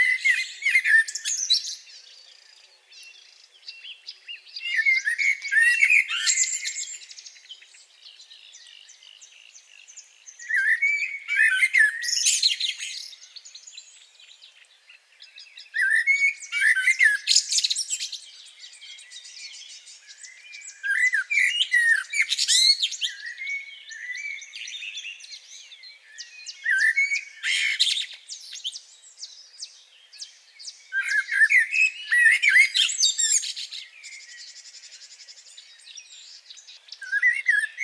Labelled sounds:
Common Blackbird (Turdus merula)
- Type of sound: song